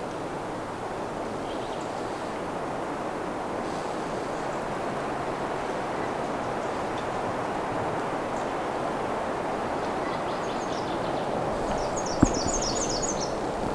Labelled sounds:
Nashville Warbler (Leiothlypis ruficapilla)
- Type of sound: song